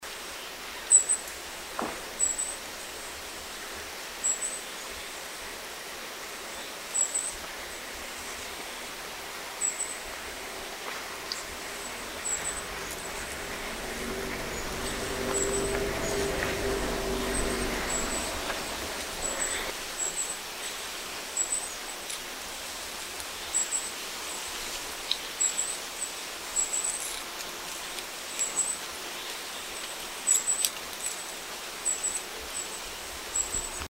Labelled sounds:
Goldcrest (Regulus regulus)
- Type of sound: call
- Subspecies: sikkimensis
- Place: Sengor, Bhutan
- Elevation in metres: 3000
- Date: 2012-11-17 09:30